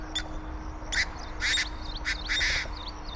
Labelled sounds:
Painted Francolin (Francolinus pictus)
- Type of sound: song
- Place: ICRISAT, Telangana, India
- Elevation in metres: 550
- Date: 2019-07-19 08:30